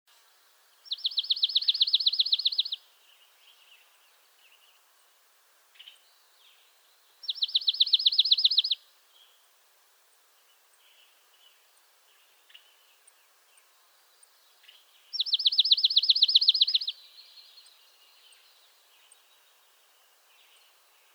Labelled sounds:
Dark-eyed Junco (Junco hyemalis)
- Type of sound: song
- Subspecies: dorsalis
- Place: Hannagan Meadow region, Greenlee County, Arizona, United States
- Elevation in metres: 2600
- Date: 2020-05-28 11:18